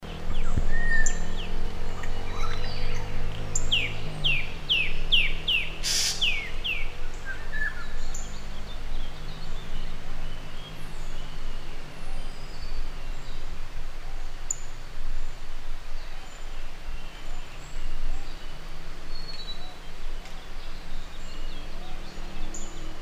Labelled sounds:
Sulawesi Drongo (Dicrurus montanus)
- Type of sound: call
- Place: Sulawesi; Lore Lindu NP, above Anaso, Indonesia
- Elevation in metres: 1700
- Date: 2011-08-09 09:30